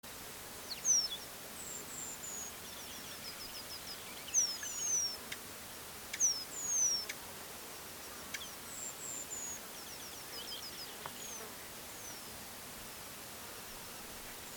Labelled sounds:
White-crowned Penduline Tit (Remiz coronatus)
- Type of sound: song
- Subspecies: coronatus
- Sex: male
- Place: Shieli District, Kyzylorda Province, Kazakhstan
- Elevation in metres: 140
- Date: 2014-05-02 08:00